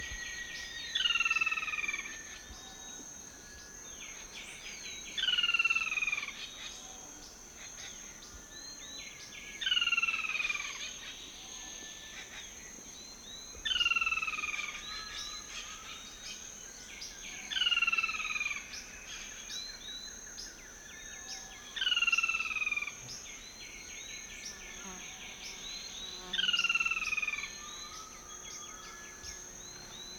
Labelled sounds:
Chestnut-crowned Foliage-gleaner (Automolus rufipileatus)
- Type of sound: call, song
- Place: Extrema, Bolivia
- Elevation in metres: 260
- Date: 2021-10-16 06:29
- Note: The habitat: mainly bamboo and scrub, a few tall trees were left. This bird was in low, 3m high, bamboo close to a stream